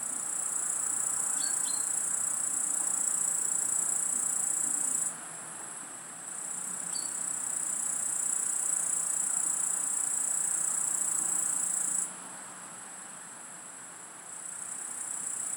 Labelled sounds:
Common Chaffinch (Fringilla coelebs)